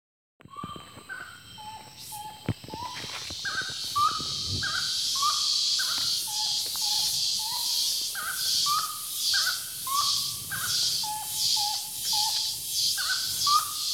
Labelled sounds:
Grey-cowled Wood Rail (Aramides cajaneus)
- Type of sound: song
- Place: El Paujil ProAves reserve, Colombia
- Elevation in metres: 240
- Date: 2016-07-20 18:00